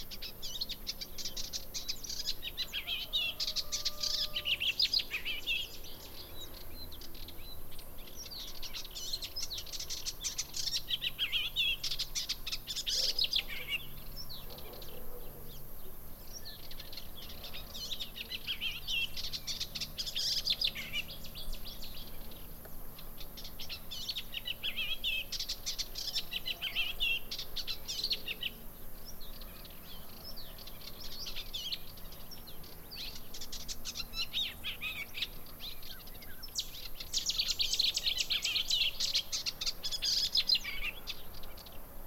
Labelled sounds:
Eastern Olivaceous Warbler (Iduna pallida)
- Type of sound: song
- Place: Kerkira, Ionian Islands, Decentralized Administration of Peloponnese, Western Greece and the Ionian, Greece
- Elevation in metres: 0
- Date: 2023-06-25 07:00